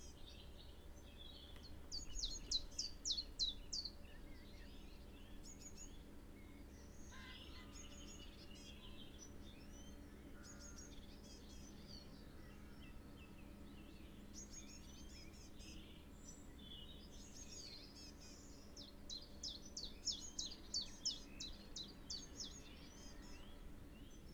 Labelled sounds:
Common Chiffchaff (Phylloscopus collybita)
- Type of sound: song
- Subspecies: collybita
- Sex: male
- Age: adult
- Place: Ryedale District (near West Lutton), North Yorkshire, England, United Kingdom
- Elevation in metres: 100
- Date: 2022-04-16 06:34